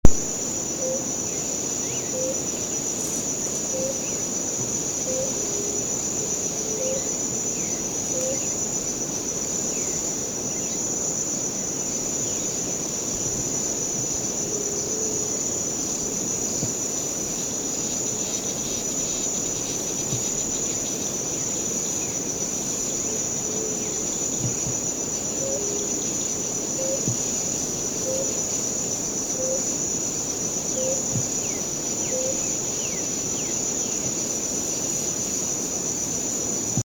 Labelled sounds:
Blue Ground Dove (Claravis pretiosa)
- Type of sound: call
- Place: Parque Nacional Chaco, Argentina
- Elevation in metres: 80
- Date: 2015-01-03 18:30